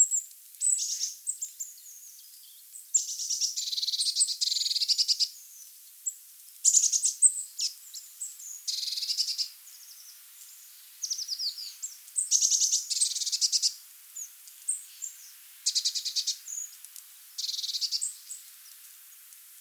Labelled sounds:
Eurasian Blue Tit (Cyanistes caeruleus)